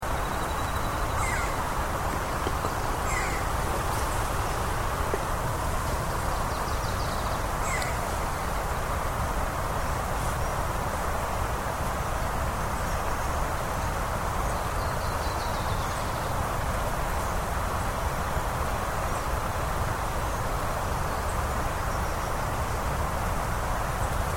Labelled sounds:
Powerful Woodpecker (Campephilus pollens)
- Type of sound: song
- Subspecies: pollens
- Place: La Libertad, Cañar, Ecuador
- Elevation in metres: 3000
- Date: 2002-08-09 6:30